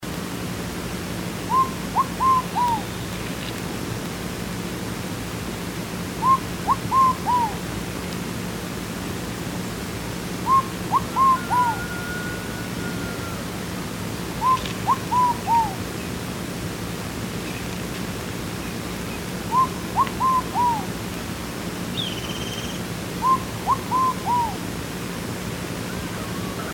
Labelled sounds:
Ruddy Pigeon (Patagioenas subvinacea)
- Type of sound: song
- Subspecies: berlepschi
- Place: Carchi: Loma Laurel, Ecuador
- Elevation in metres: 2350
- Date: 1990-11-22